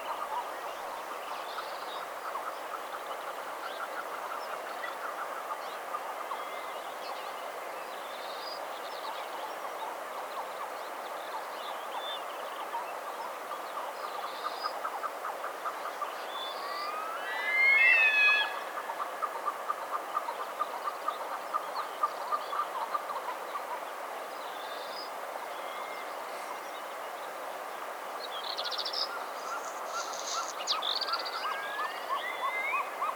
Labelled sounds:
Altai Snowcock (Tetraogallus altaicus)